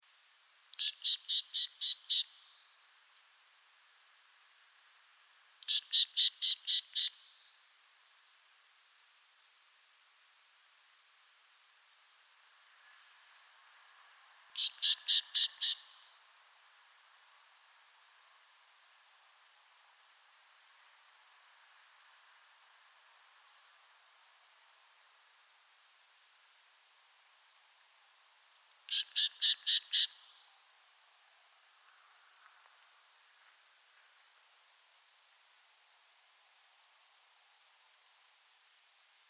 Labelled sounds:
Black-tailed Gnatcatcher (Polioptila melanura)
- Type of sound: song
- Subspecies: lucida
- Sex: male
- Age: adult
- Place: El Doctor, Sonora, Mexico
- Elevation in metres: 5
- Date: 2021-05-21 10:48
- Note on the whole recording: singing from a song perch 8m up, just under the top of a salt cedar, then closer to 2 m up inside mesquites; interval shortened at 1:54 by 28 seconds; brief shift into more complex song (the Verdin-like notes)